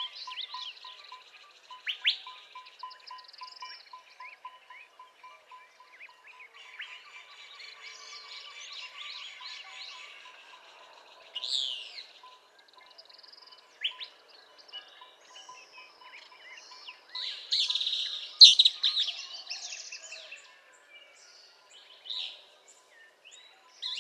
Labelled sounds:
Curve-billed Thrasher (Toxostoma curvirostre)
- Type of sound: call